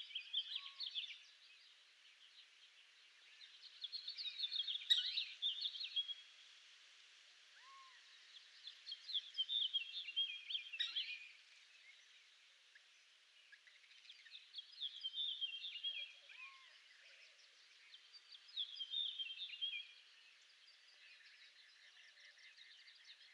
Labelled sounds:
Thick-billed Kingbird (Tyrannus crassirostris)
- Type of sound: call